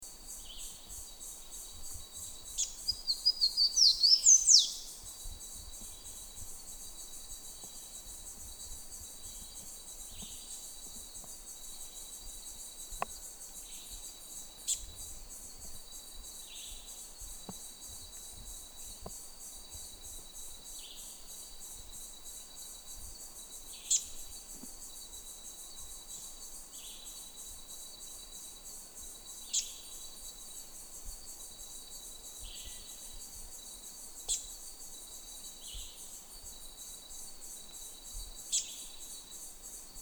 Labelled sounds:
Golden-crowned Warbler (Basileuterus culicivorus)
- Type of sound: call, song
- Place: Monte Alegre, Telêmaco Borba, Paraná, Brazil
- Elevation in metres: 850
- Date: 2013-02-24 06:30